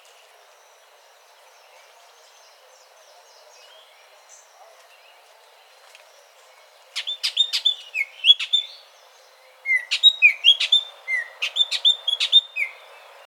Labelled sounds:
Yellow-backed Oriole (Icterus chrysater)
- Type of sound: song